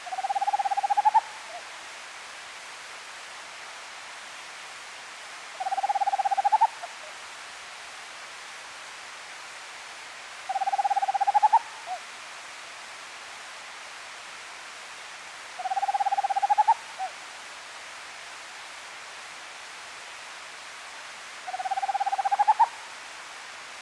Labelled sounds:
Tropical Screech Owl (Megascops choliba)
- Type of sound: song